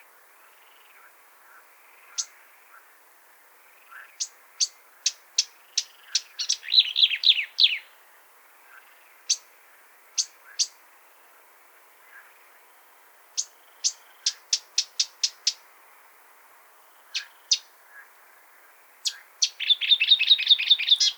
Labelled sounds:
Marsh Warbler (Acrocephalus palustris)